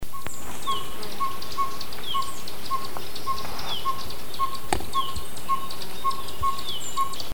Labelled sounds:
Mountain Pygmy Owl (Glaucidium gnoma)
- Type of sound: song
- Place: High on NE slope Volcan de Fuego (road's end), Jalisco, Mexico
- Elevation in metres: 2500
- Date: 2002-02-16 10:50
- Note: Brief cut of song in response to whistled imitation. A reddish morph about 25m up in pine in montane pine-oak forest